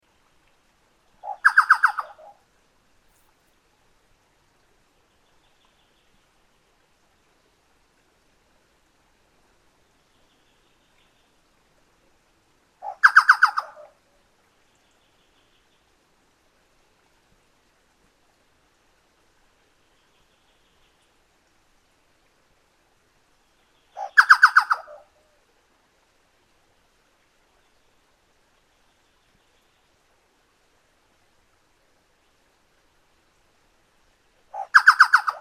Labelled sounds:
Chucao Tapaculo (Scelorchilus rubecula)
- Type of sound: song
- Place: Parque Nacional Nahuelbuta entrance road, VIII Region, Chile
- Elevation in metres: 800
- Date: 2011-11-11 08:20